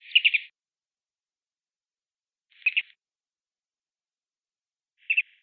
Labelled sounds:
Ruddy Turnstone (Arenaria interpres)
- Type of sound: alarm call, flight call
- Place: Tarnos, Landes, Aquitaine, France
- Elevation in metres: 0
- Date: 2013-09-13 17:00
- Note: Alert call of one bird while flying away in front of me. 3 different sequences included in the same recording